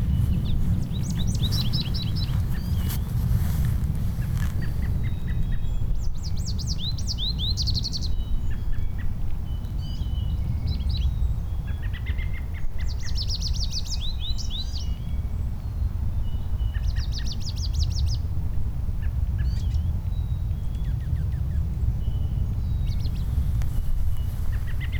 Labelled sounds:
American Goldfinch (Spinus tristis)
- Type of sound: call
- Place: Heenan-Menfi Memorial Airport (near Norfolk), Norfolk County, Massachusetts, United States
- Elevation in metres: 40
- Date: 2020-03-22 09:00